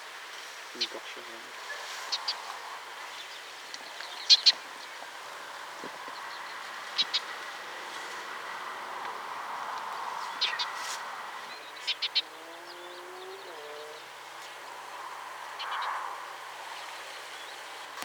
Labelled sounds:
Lesser Grey Shrike (Lanius minor)
- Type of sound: alarm call, call
- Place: Poussan, Hérault, Occitanie, France
- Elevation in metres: 50
- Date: 2018-05-21 15:00